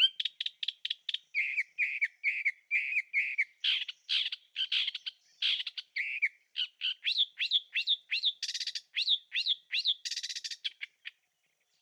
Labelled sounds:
Thick-billed Warbler (Arundinax aedon)
- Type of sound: song